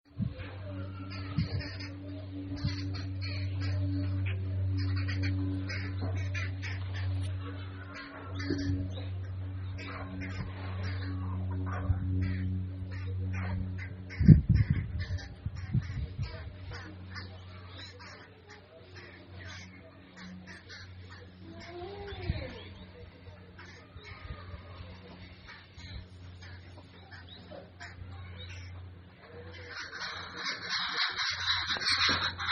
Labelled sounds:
Arrow-marked Babbler (Turdoides jardineii)
- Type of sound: begging call
- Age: juvenile
- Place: Mandegee farm, oloitoktok, Kenya
- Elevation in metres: 1500
- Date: 2023-07-27 9:15
- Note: a young bird begging to be fed by adults when feeding on rice grains in my bird feeder,at the end of the recording adults birds are heard when they made their arrival call at the feeder